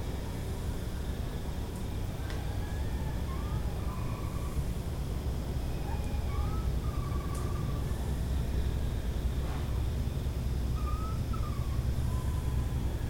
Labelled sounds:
Asian Barred Owlet (Glaucidium cuculoides)
- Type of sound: song